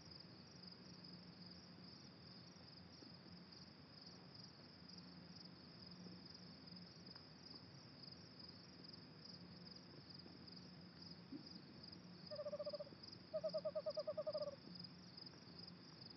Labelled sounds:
Western Screech Owl (Megascops kennicottii)
- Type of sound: song